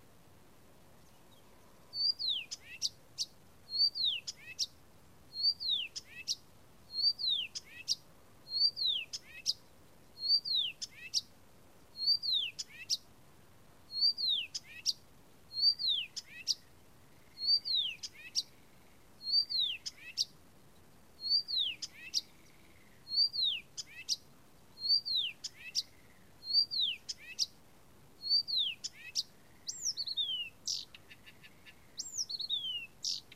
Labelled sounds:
Blyth's Reed Warbler (Acrocephalus dumetorum)
- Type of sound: song